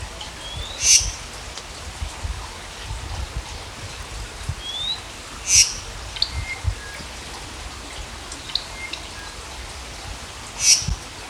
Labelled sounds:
Puaiohi (Myadestes palmeri)
- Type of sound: call
- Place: Alakai Wildnerness Preserve, Halepaakai Stream, Kauai, Hawaii, United States
- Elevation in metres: 1300
- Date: 2006-05-27 09:30
- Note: Adult male calling in response to playback from dense vegetation along a stream. Three calls extracted from a longer sequence. Converted from .wav to mp3 with Audacity